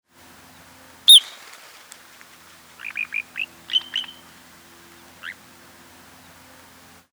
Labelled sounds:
Little Ringed Plover (Charadrius dubius)
- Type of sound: alarm call, call
- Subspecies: curonicus
- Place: Korgalzhyn, Akmola, Kazakhstan
- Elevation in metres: 320
- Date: 2013-05-03 15:20
- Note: Male flushed, first alarmcall then contactcall